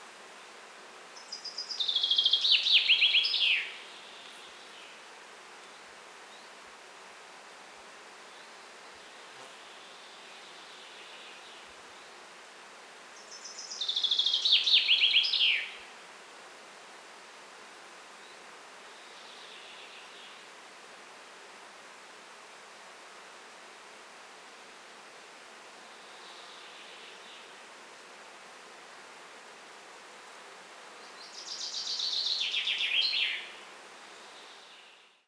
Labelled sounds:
Common Chaffinch (Fringilla coelebs)
- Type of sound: song